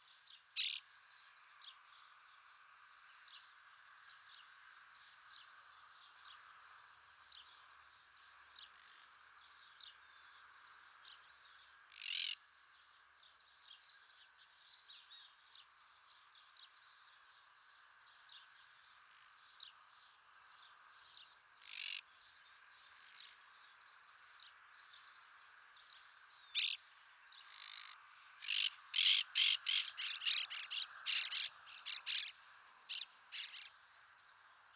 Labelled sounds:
Monk Parakeet (Myiopsitta monachus)
- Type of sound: call, flight call
- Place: San Lorenzo Cacaotepec, San Lorenzo Cacaotepec, Oaxaca, Mexico
- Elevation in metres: 1600
- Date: 2021-04-11 07:00
- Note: wildtronics mono amplified Tascam Dr05 Breeding site